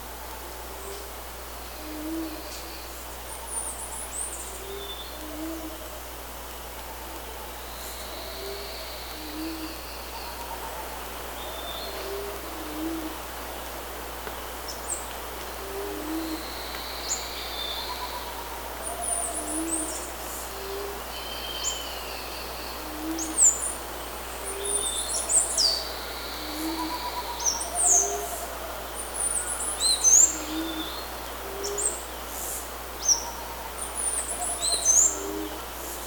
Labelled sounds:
White-throated Screech Owl (Megascops albogularis)
- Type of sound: song
- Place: Reserva La Montaña, Alto Quindío, Salento, Quindío, Colombia
- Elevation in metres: 2800
- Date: 2008-08-01 05:30
- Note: OHM035A 1354